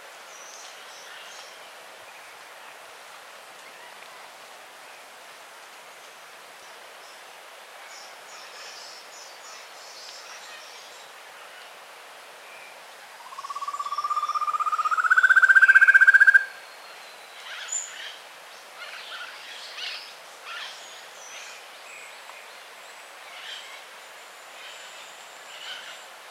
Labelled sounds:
Rufous-tailed Antthrush (Chamaeza ruficauda)
- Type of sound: song